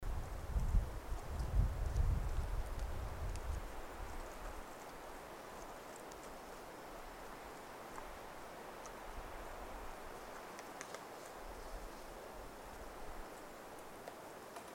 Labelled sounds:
Eurasian Three-toed Woodpecker (Picoides tridactylus)
- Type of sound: begging call, drumming
- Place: Hällefors, Örebro län, Sweden
- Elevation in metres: 360
- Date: 2015-07-27 16:30
- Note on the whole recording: Male foraging in larch tree and feeding two fledged young on (probably bark-) beetle larvae. Every now and then, the very soft calling (while fighting for prey) of either young can be heard. Recording strongly shortened